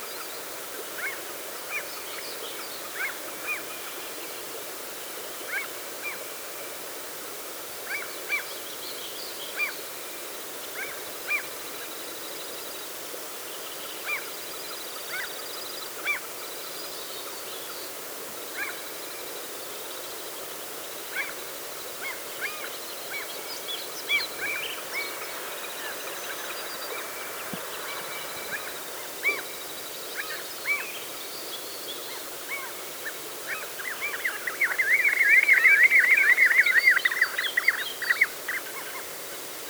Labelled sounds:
Temminck's Stint (Calidris temminckii)